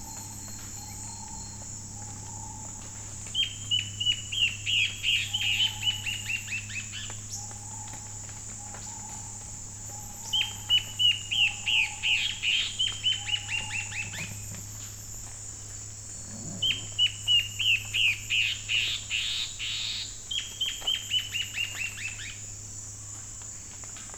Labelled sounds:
Peruvian Warbling Antbird (Hypocnemis peruviana)
- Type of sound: song